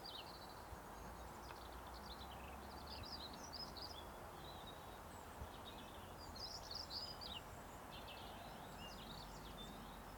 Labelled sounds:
European Stonechat (Saxicola rubicola)
- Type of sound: song